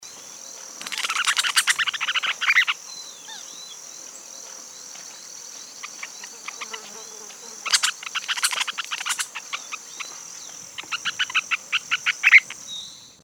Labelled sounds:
Masked Water Tyrant (Fluvicola nengeta)
- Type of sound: duet, song
- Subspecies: nengeta
- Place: Pirapora, MG. Rio das Velhas, Brazil
- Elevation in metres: 540
- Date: 2002-02-11 18:30